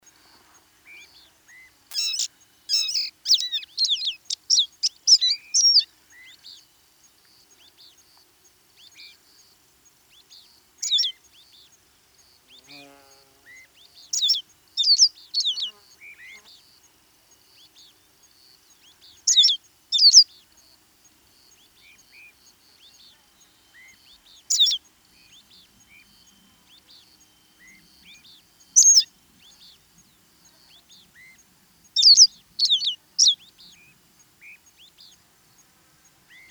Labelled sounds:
Pearly-bellied Seedeater (Sporophila pileata)
- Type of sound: call, song
- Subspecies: pileata
- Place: Itirapina, SP, Brazil
- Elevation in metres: 750
- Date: 2002-12-20 07:33
- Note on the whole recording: Same place and probably the same bird recorded in #10